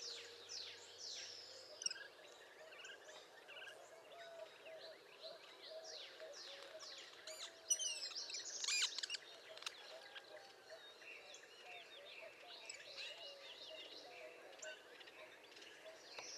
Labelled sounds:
Rose-throated Becard (Pachyramphus aglaiae)
- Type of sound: call